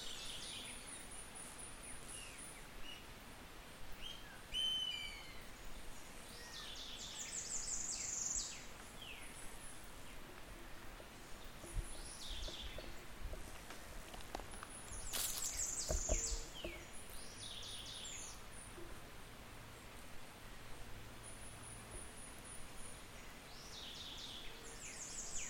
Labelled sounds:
Grey-lined Hawk (Buteo nitidus)
- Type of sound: song